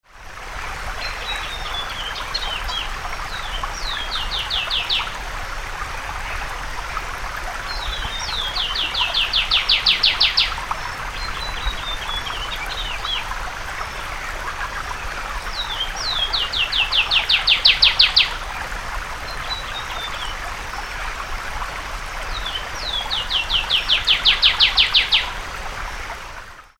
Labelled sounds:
Buff-rumped Warbler (Myiothlypis fulvicauda)
- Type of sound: song
- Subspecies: fulvicauda
- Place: Amazon Manu Lodge, Madre de Dios, Peru
- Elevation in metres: 260
- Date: 2009-07-19 06:30
- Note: Descending notes (eg first call in cut) also this species